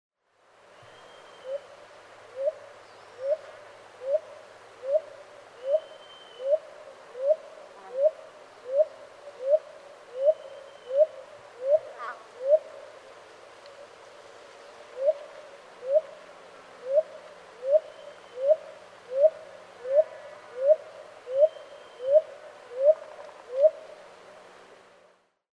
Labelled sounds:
Plain-breasted Ground Dove (Columbina minuta)
- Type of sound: song
- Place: Sabanitas, Inirida, Guainia, Colombia
- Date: 2021-11-22 16:00